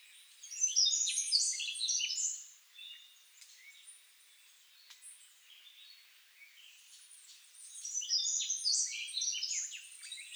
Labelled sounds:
Rufous-browed Wren (Troglodytes rufociliatus)
- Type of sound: song